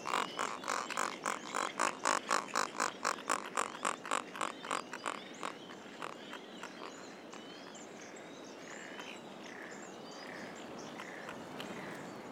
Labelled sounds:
Brown Noddy (Anous stolidus)
- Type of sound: call